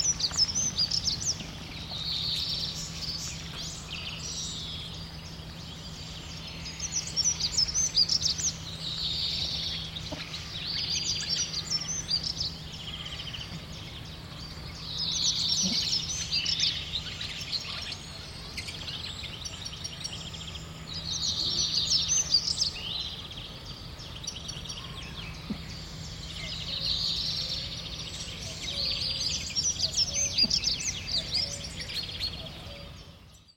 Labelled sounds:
Dunnock (Prunella modularis)
- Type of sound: song